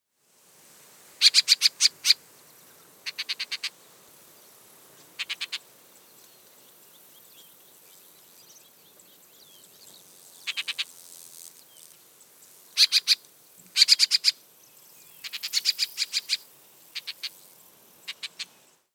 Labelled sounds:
Black-faced Woodswallow (Artamus cinereus)
- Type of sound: call
- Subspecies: normani
- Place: Karumba, Carpentaria Shire, Queensland, Australia
- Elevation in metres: 0
- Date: 2022-02-03 08:30